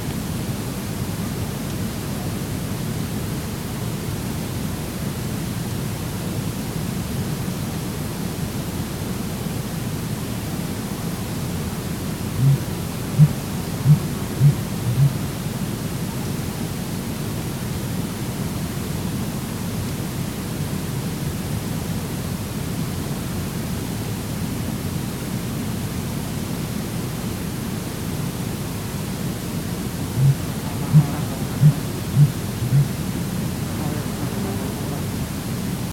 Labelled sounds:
Sooty Grouse (Dendragapus fuliginosus)
- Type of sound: song